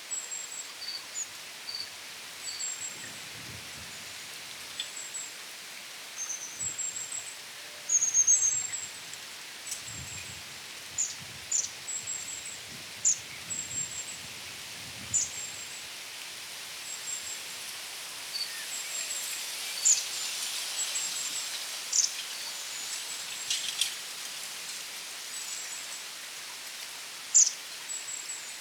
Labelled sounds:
Long-tailed Tit (Aegithalos caudatus)